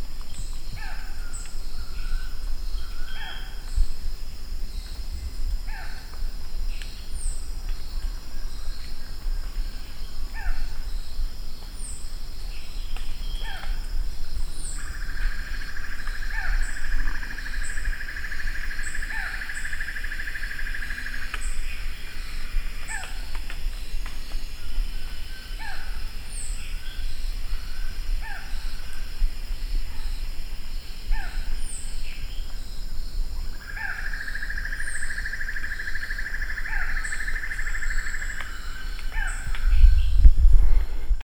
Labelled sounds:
White-necked Puffbird (Notharchus hyperrhynchus)
- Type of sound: song